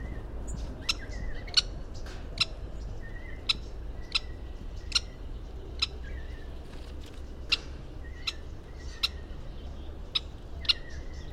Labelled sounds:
Western Kingbird (Tyrannus verticalis)
- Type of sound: call
- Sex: male
- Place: MEX, Oax, oaxaca Jardin Botanico, Mexico
- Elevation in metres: 1600
- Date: 2016-02-28 07:30
- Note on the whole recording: wildtronics, one single bird eating fruts and calling